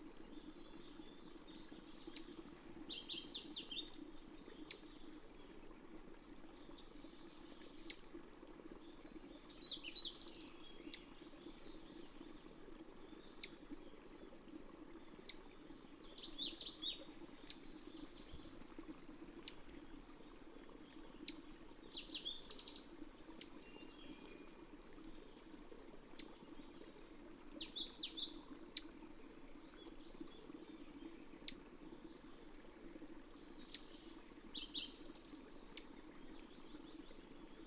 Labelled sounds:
Chinese Cupwing (Pnoepyga mutica)
- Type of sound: call